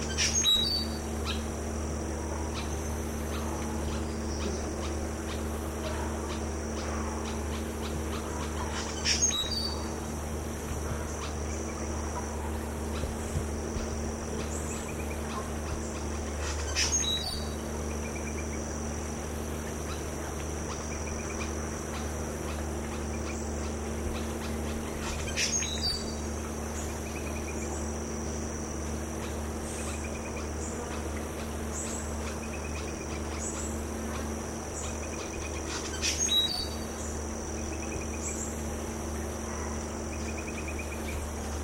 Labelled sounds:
White-bellied Thicket Fantail (Rhipidura leucothorax)
- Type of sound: song